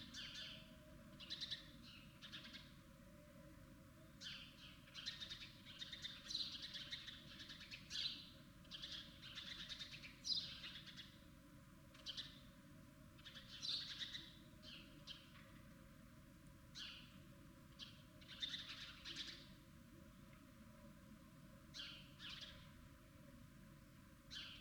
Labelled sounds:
House Sparrow (Passer domesticus)